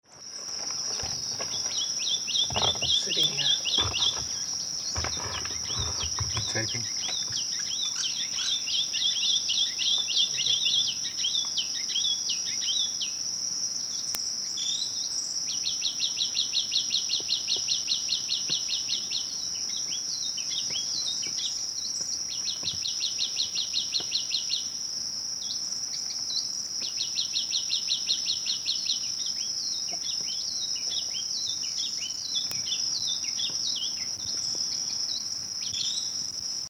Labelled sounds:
Olivaceous Greenlet (Hylophilus olivaceus)
- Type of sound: song
- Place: Napo: km 11.6 Narupa-Loreto road, Ecuador
- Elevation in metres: 1350
- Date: 1996-08-26